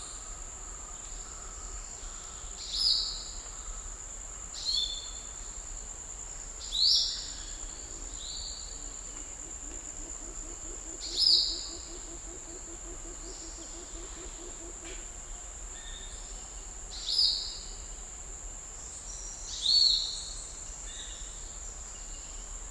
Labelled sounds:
Lemon Dove (Columba larvata)
- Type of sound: song